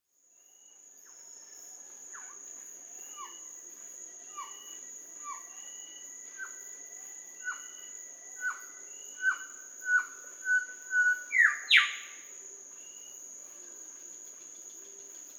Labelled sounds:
Black-chinned Whistler (Pachycephala mentalis)
- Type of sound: song
- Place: Lolobata National Park, Binagara Halmahera, Indonesia
- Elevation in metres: 190
- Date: 2015-01-06 06:29